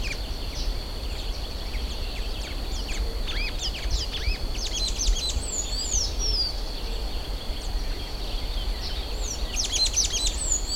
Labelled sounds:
Greenish Elaenia (Myiopagis viridicata)
- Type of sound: call